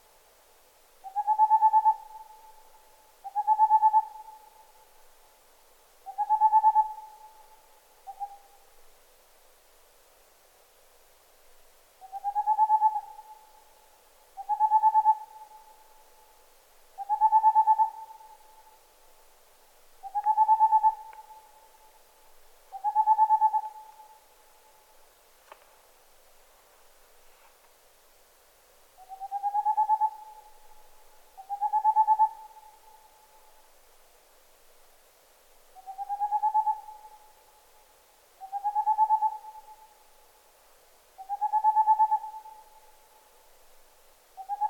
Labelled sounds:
Boreal Owl (Aegolius funereus)
- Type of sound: song